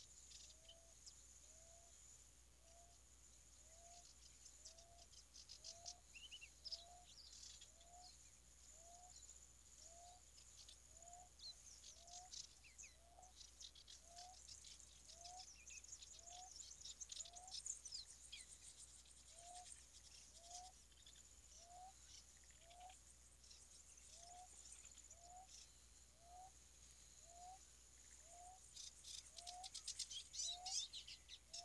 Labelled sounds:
Red-chested Flufftail (Sarothrura rufa)
- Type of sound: song
- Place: Monavale Vlei (near Harare), Harare, Harare Province, Zimbabwe
- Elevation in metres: 1500
- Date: 1978-01-08 09:00
- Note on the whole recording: Background species is Sedge Warbler, potentially European Sedge Warbler